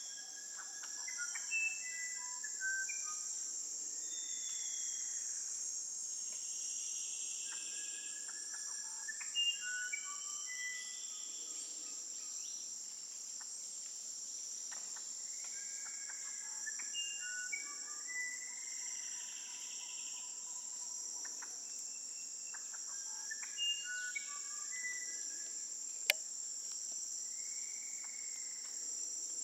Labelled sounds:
Musician Wren (Cyphorhinus arada)
- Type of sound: song
- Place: Cabo Frio, Amazonas, Brazil
- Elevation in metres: 140
- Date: 2018-06-30 07:44